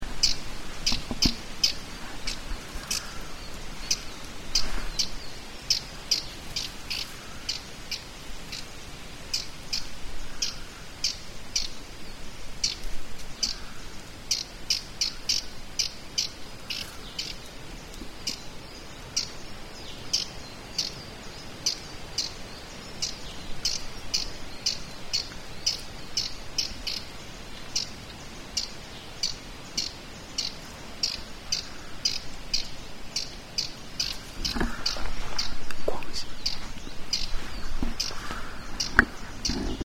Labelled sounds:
Sunda Bush Warbler (Horornis vulcanius)
- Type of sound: call
- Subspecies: oreophilus
- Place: Mount Kinabalu, Jalan Kinabalu, Sabah, Malaysia
- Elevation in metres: 1800
- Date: 2016-01-26 14:00
- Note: same individual with XC303018